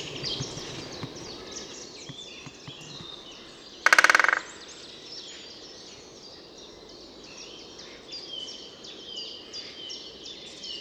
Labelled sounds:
Great Spotted Woodpecker (Dendrocopos major)
- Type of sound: drumming